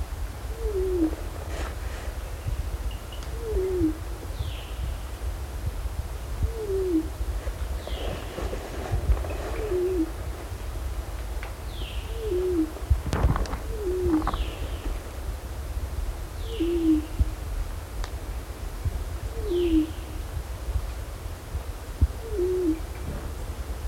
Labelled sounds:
White-throated Quail-Dove (Zentrygon frenata)
- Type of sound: song